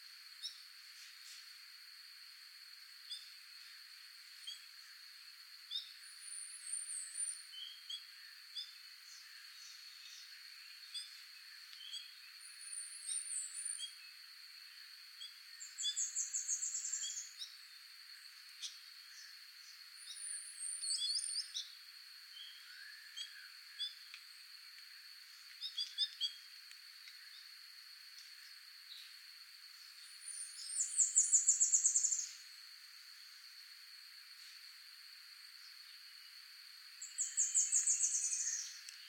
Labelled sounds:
Yellow-collared Chlorophonia (Chlorophonia flavirostris)